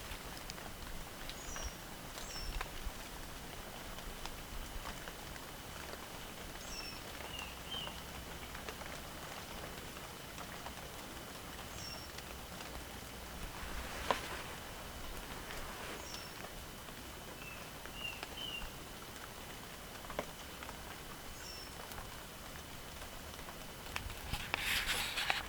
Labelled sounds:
Cundinamarca Antpitta (Grallaria kaestneri)
- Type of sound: song